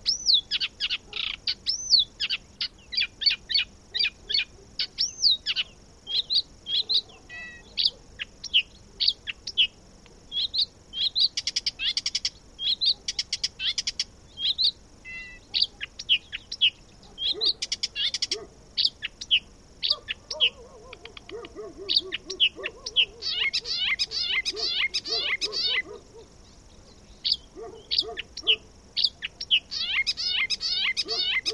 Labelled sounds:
Blyth's Reed Warbler (Acrocephalus dumetorum)
- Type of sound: song